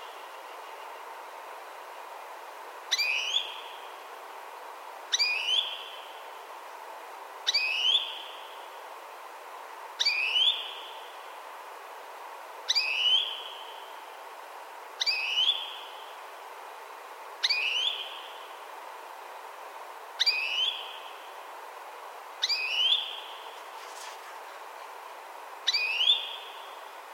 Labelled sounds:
European Greenfinch (Chloris chloris)
- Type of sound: call